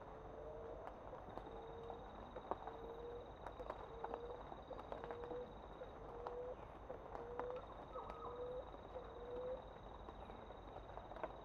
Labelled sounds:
Pacific Emerald Dove (Chalcophaps longirostris)
- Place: Gilolo, Madang, Madang Province, Papua New Guinea
- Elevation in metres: 46
- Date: 2022-04-04 07:30